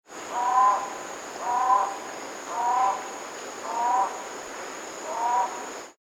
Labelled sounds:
Broad-billed Motmot (Electron platyrhynchum)
- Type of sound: song
- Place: Allpahuayo - Mishana Reserve, Loreto, Peru
- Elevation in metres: 120
- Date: 2010-07-22 10:00